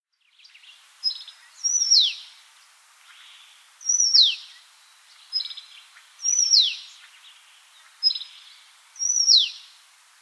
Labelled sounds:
Mountain Wagtail (Motacilla clara)
- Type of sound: song
- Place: Kowie River valley, Bathurst District, Eastern Cape, South Africa
- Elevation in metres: 110
- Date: 2018-10-04 08:20